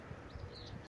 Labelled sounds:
Willow Flycatcher (Empidonax traillii)
- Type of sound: song
- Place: rang des Vingt-Cinq est et PARC DU MONT SAINT-BRUNO (near Saint-Bruno-de-Montarville), La Vallée-du-Richelieu, Québec, Canada
- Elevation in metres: 40
- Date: 2019-07-26 06:25